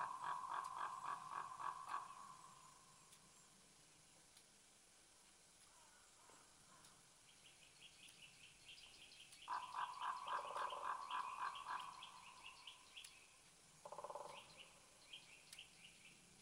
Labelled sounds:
Great Spotted Woodpecker (Dendrocopos major)